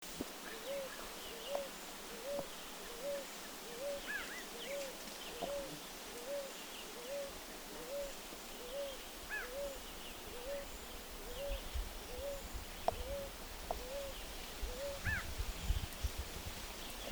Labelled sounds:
Ruddy Ground Dove (Columbina talpacoti)
- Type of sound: song
- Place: Sucupira - Santa Cruz Cabrália, Bahia, Brazil
- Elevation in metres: 80
- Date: 2013-10-18 07:00
- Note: FCF01045 - Fonoteca Casa da Floresta